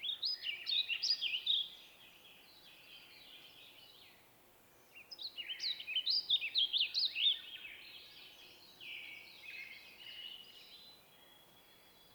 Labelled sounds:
Warbling Vireo (Vireo gilvus)
- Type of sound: song